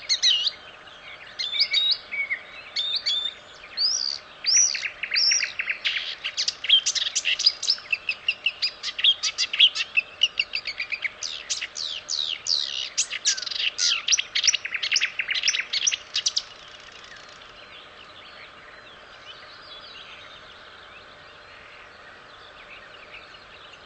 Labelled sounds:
Marsh Warbler (Acrocephalus palustris)
- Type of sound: song